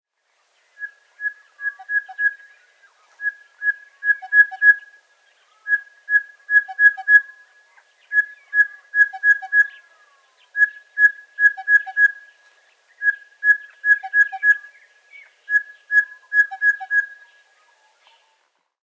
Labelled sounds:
Crested Bellbird (Oreoica gutturalis)
- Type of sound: song
- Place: Paroo Darling National Park, New South Wales, Australia
- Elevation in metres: 120
- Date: 2020-08-27 07:00